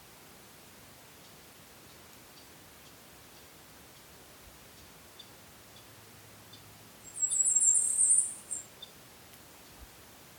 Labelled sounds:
Slaty Finch (Haplospiza rustica)
- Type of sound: song